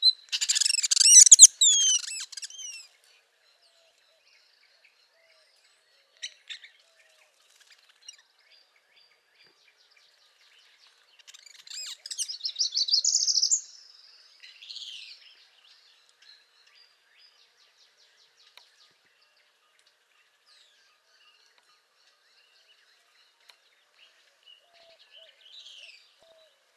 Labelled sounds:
Tropical Parula (Setophaga pitiayumi)
- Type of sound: song